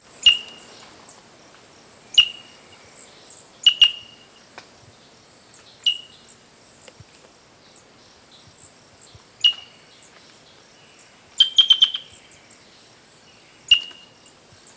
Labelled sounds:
Slaty Bristlefront (Merulaxis ater)
- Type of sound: call
- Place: Ubatuba - Folha Seca road, Sao Paulo, Brazil
- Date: 2004-07-23 10:45
- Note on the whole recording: ID certainty 100%. (Archiv. tape 323 side A track 35 seq. A)